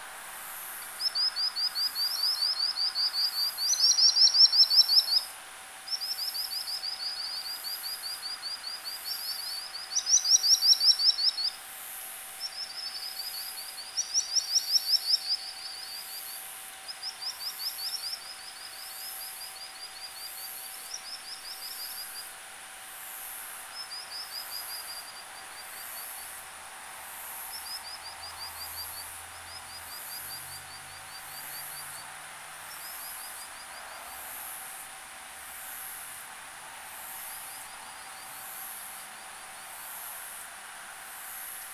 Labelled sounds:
Common Sandpiper (Actitis hypoleucos)
- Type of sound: nocturnal flight call
- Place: Saint-Vincent-sur-Jard, Vendée, Pays de la Loire, France
- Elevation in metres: 10
- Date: 2020-08-12 22:54
- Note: Editing : Noise reduction SM4 ; Gain: 16 dB ; Pre-amp: 26 dB ; High pass filter 1 kHz